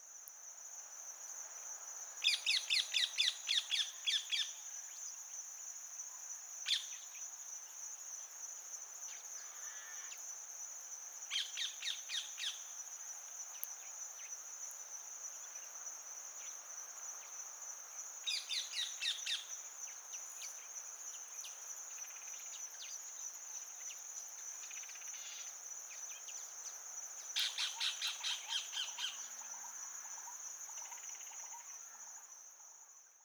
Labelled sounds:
Rose-ringed Parakeet (Psittacula krameri)
- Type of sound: call
- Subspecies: krameri
- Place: Ngalou, Palmarin, Fatick, Senegal
- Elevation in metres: 5
- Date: 2017-02-18 18:30